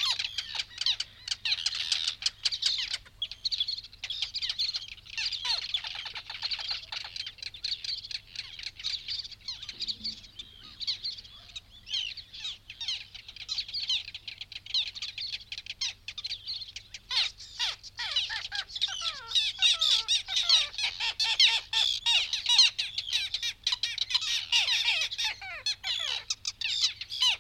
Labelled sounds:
Little Gull (Hydrocoloeus minutus)